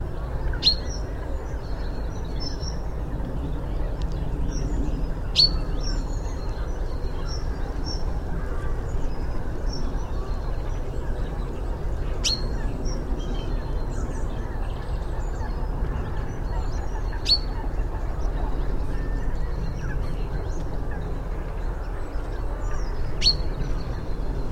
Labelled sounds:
Common Chaffinch (Fringilla coelebs)
- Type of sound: call
- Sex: male
- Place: Petit-Mars, Loire-Atlantique, Pays de la Loire, France
- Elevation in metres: 10
- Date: 2016-01-09 09:00